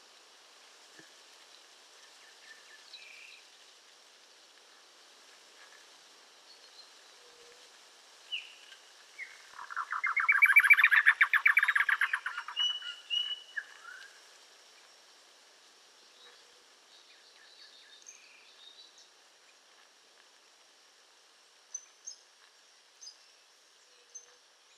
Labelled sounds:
Chotoy Spinetail (Schoeniophylax phryganophilus)